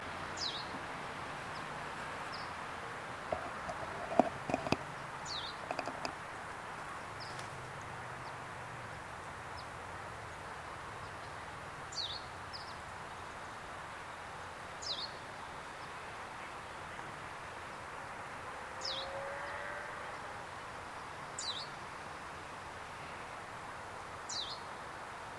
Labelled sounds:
Painted Whitestart (Myioborus pictus)
- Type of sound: call
- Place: Oakdale Memorial Park, Glendora, Los Angeles County, California, United States
- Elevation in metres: 200
- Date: 2014-12-07 14:00
- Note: Painted Redstart recorded in an exotic cork oak at Oakdale Cemetery. Photographed. The bird vocalized intermittently while foraging in the upper part of the canopy. Equipment: Olympus LS-10 with a Sennheiser MKE-400 short shotgun microphone. Modifications to the file: cropped and amplified by 5 dB